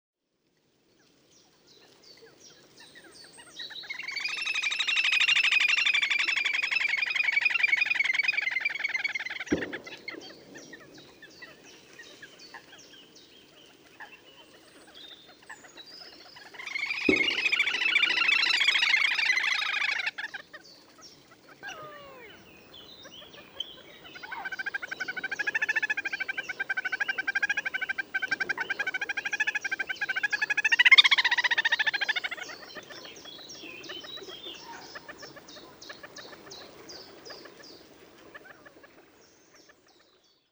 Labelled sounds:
Little Grebe (Tachybaptus ruficollis)
- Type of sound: song
- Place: Rosnay, Indre, Centre, France
- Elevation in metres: 90
- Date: 2009-03-21 06:00